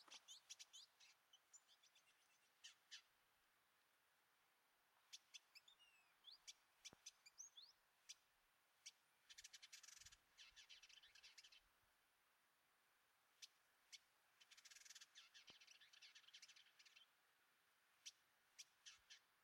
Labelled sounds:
Village Indigobird (Vidua chalybeata)
- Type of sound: song